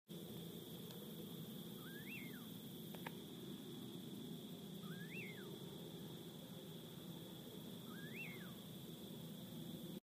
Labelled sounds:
Pauraque (Nyctidromus albicollis)
- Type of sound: call
- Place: San Antonio, Bexar County, Texas, United States
- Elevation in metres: 180
- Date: 2015-08-02 04:00